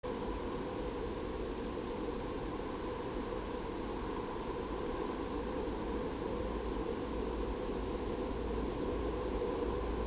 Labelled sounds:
Pale Thrush (Turdus pallidus)
- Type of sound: flight call
- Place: Khasansky District, Primorsky Krai, Russian Federation
- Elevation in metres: 60
- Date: 2016-04-11 07:30